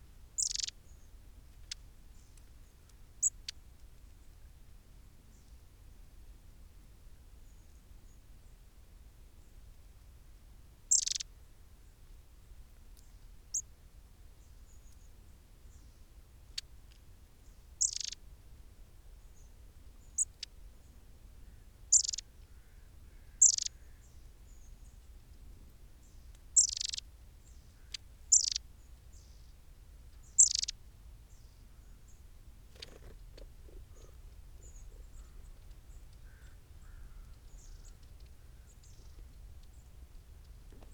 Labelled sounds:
Long-tailed Tit (Aegithalos caudatus)
- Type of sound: call